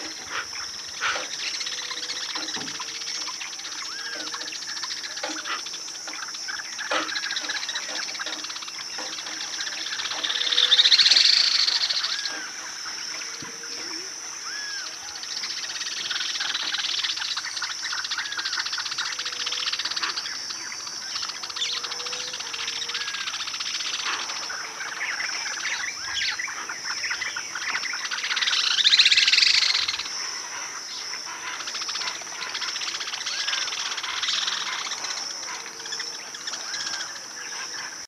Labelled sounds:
Yellow-chinned Spinetail (Certhiaxis cinnamomeus)